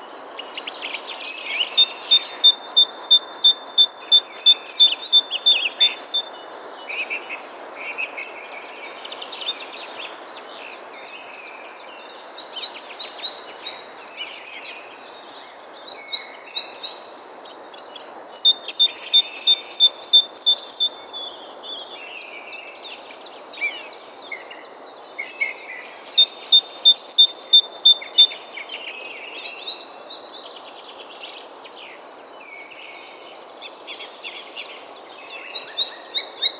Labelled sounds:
Great Tit (Parus major)
- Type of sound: song